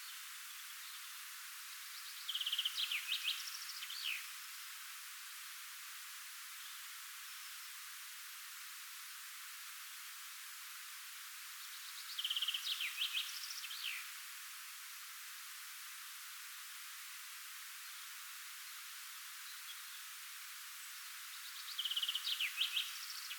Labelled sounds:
Common Chaffinch (Fringilla coelebs)
- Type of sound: song